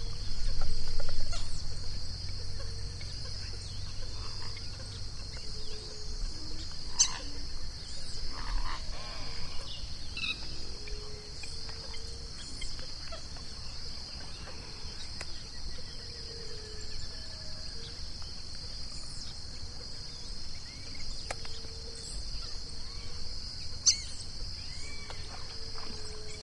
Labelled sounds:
Black-bellied Whistling Duck (Dendrocygna autumnalis)
- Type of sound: call